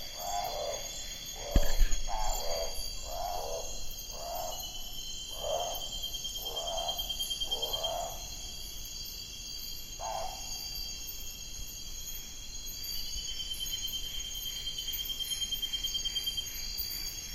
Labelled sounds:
Moluccan Scops Owl (Otus magicus)
- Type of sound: song
- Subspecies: morotensis
- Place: East Morotai, Morotai Island, North Maluku, Indonesia
- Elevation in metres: 600
- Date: 2014-07-05 20:27
- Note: 2 birds (presumably a pair ?) aggressively responding to playback of the song of Moluccan Scops-Owl ssp. leucospilus (from Halmahera), at night in primary forest